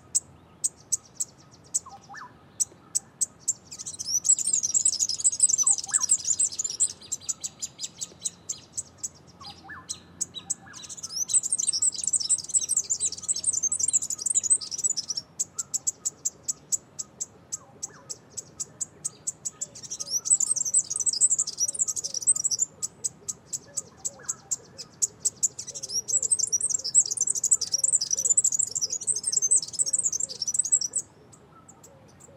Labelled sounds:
Southern Double-collared Sunbird (Cinnyris chalybeus)